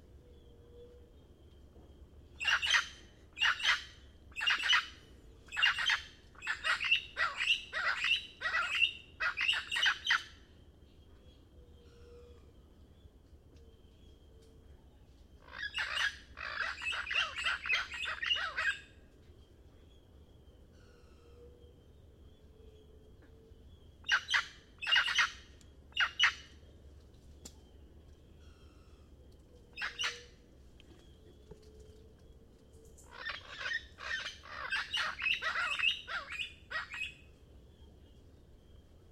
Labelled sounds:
Red-lored Amazon (Amazona autumnalis)
- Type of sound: song